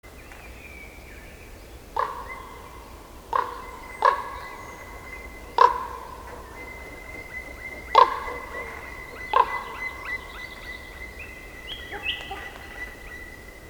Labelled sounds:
Northern Raven (Corvus corax)
- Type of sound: flight call
- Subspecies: corax
- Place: Yuksary, Kilemarskiy rayon, Respublika Mariy El, Russian Federation
- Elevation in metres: 100
- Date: 2017-04-28 18:30